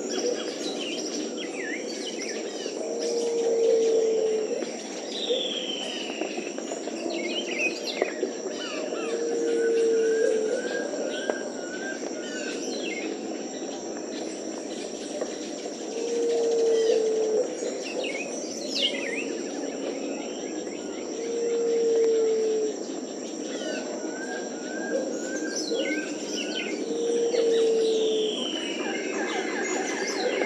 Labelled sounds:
Grey-chested Dove (Leptotila cassinii)
- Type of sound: song